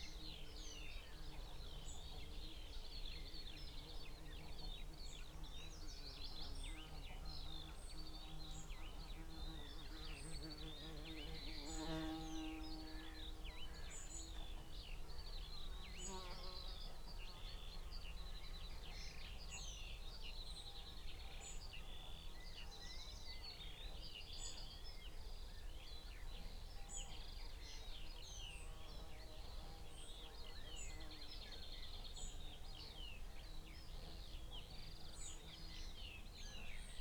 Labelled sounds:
Willow Warbler (Phylloscopus trochilus)